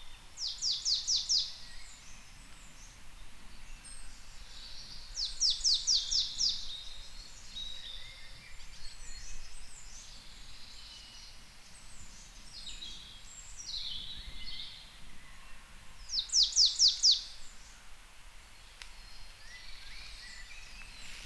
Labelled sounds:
Marsh Tit (Poecile palustris)
- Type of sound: song